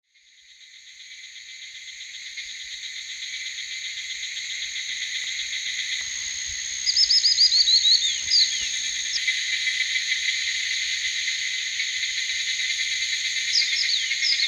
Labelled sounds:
Grey Elaenia (Myiopagis caniceps)
- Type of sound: song
- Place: Allpahuayo-Mishana Reserve, Loreto, Peru
- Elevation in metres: 100